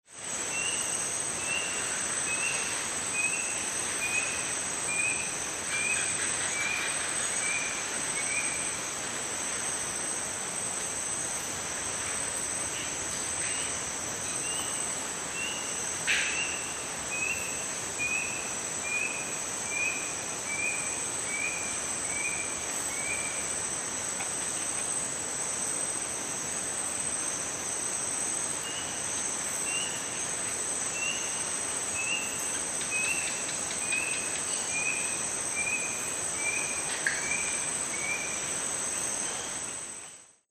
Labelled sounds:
Rusty-breasted Cuckoo (Cacomantis sepulcralis)
- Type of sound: song
- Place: KSNP; Kuala Selangor, Selangor, Malaysia
- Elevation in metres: 10
- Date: 2015-12-30 14:30